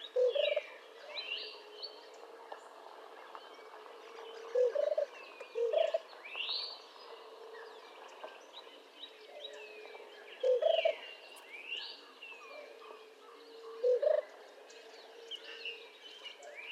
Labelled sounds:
Russet-crowned Motmot (Momotus mexicanus)
- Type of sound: call